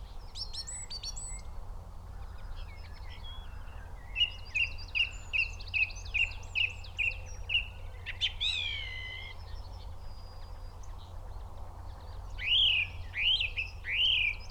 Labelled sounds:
Song Thrush (Turdus philomelos)
- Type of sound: song